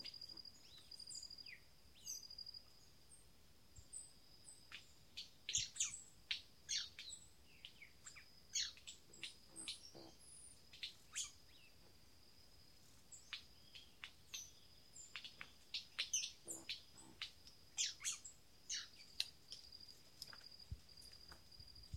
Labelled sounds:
White-bearded Manakin (Manacus manacus)
- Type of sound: alarm call, call, song
- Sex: male
- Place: Poções, Bahia, Brazil
- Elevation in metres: 1000
- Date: 2017-01-08 8:50